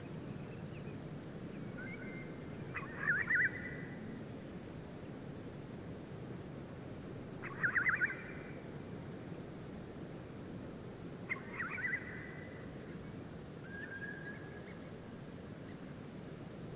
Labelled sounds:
Redwing (Turdus iliacus)
- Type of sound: nocturnal flight call